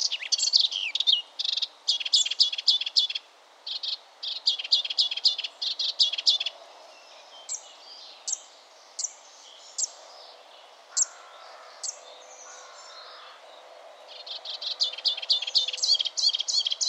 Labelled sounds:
Melodious Warbler (Hippolais polyglotta)
- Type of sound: song